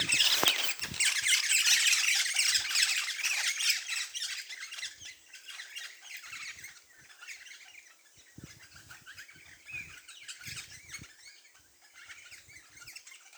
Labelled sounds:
Crimson Rosella (Platycercus elegans)
- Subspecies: elegans
- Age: adult
- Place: Toolern Vale, Melton City, Victoria, Australia
- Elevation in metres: 320
- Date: 2022-11-29 10:30
- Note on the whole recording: 6 adult birds interacting. Calling while swirling around one another in low branches. I only caught the end of the behaviour which went on for a couple of minutes